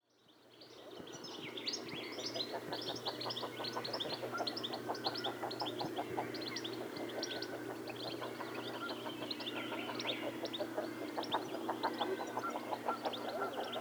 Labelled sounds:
Common Eider (Somateria mollissima)
- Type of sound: call
- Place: Sandemar, Sweden
- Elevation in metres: 10
- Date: 2023-05-07 07:00